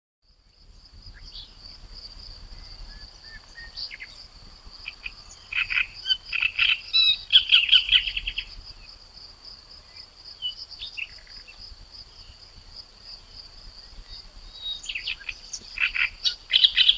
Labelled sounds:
Great Reed Warbler (Acrocephalus arundinaceus)
- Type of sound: song
- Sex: male
- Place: Sveti Iliya, Strelcha, Pazardzhik Province, Bulgaria
- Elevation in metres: 480
- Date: 2015-05-13 18:53